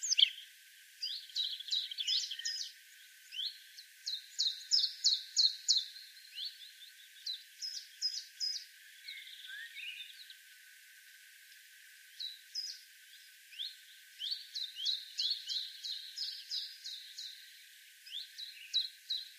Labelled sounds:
Common Redstart (Phoenicurus phoenicurus)